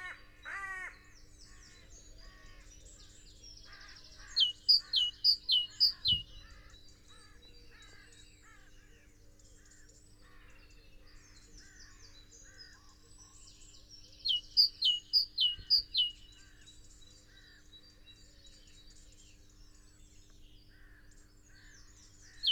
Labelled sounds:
Great Tit (Parus major)